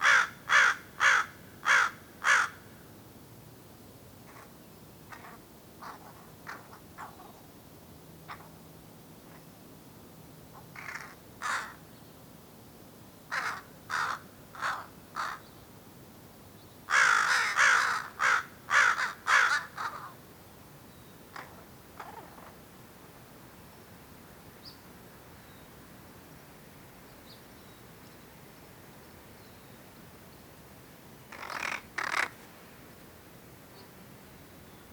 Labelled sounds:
American Crow (Corvus brachyrhynchos)